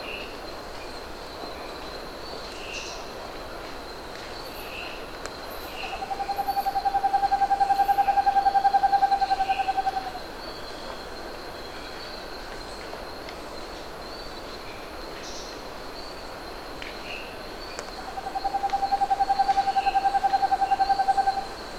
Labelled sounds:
Black-capped Screech Owl (Megascops atricapilla)
- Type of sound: ID certainty 100%. (Archiv. tape 321 side B track 1 seq. A)